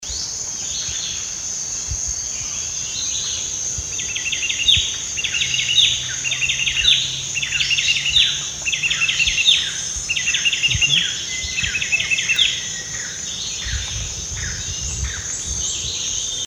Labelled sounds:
White-breasted Wood Wren (Henicorhina leucosticta)
- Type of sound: song
- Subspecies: hauxwelli
- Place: Orellana: 'Maxus' road km 37 (27 km SSE Pompeya), Ecuador
- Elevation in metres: 250
- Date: 1994-10-28